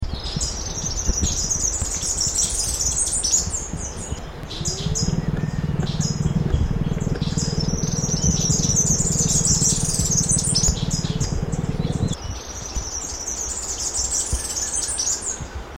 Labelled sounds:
Three-striped Warbler (Basileuterus tristriatus)
- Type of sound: song
- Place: Tandayapa Bird Lodge, Tandayapa Valley, Pichincha, Ecuador
- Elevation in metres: 1750
- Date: 2007-06-30 10:00